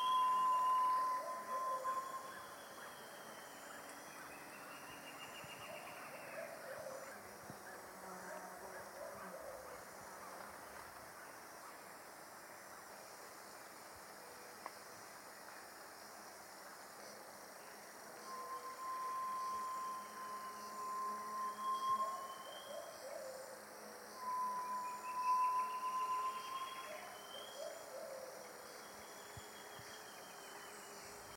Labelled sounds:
White-throated Tinamou (Tinamus guttatus)
- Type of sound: song